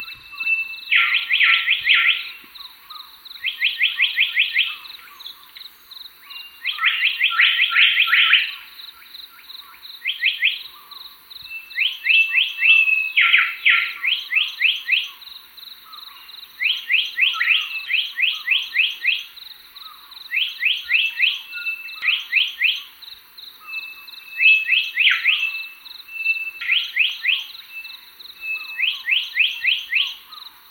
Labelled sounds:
Black-naped Monarch (Hypothymis azurea)
- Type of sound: song
- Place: Kisol, Flores, Indonesia
- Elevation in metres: 160
- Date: 2015-07-14 16:00